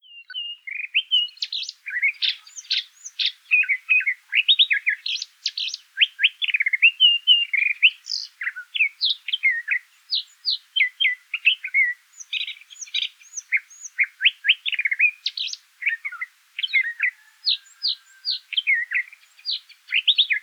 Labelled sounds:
White-throated Robin-Chat (Cossypha humeralis)
- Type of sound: song
- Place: Klerksdorp, Southern DC, North West, South Africa
- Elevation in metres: 1400
- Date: 2019-06-12 07:30
- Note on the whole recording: Bird giving long song from interior of tree